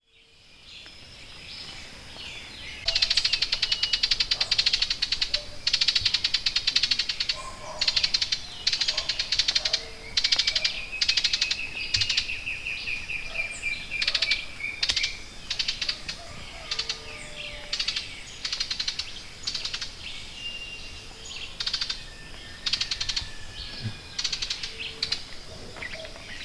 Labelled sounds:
White-breasted Wood Wren (Henicorhina leucosticta)
- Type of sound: call
- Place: Hotel Tinamú Birding Nature Reserve, Colombia
- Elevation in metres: 1000
- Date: 2016-03-30 07:30
- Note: Understory- secondary growth-Adult